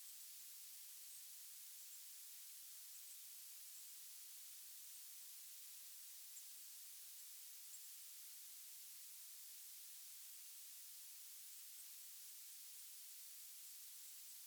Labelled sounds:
Goldcrest (Regulus regulus)